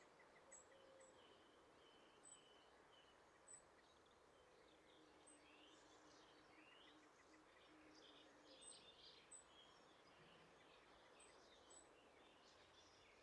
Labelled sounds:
Song Thrush (Turdus philomelos)